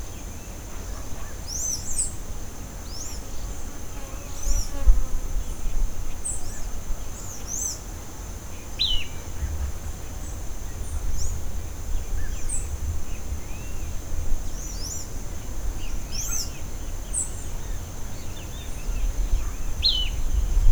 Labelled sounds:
Small-billed Elaenia (Elaenia parvirostris)
- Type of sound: call